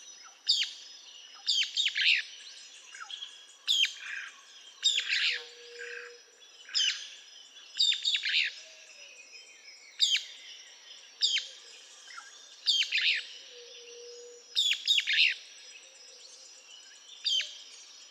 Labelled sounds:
Social Flycatcher (Myiozetetes similis)